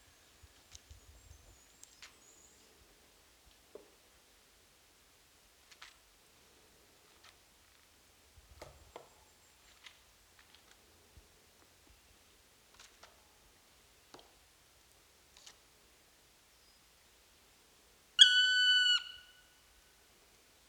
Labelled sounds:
Black Woodpecker (Dryocopus martius)